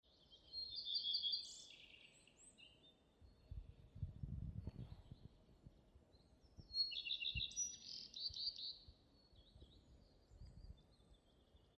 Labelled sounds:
Common Redstart (Phoenicurus phoenicurus)
- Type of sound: song
- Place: Gmina Wolbórz (near Bronisławów), piotrkowski, województwo łódzkie, Poland
- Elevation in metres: 180
- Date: 2016-04-04 08:00
- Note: Habitat: coniferous forest pine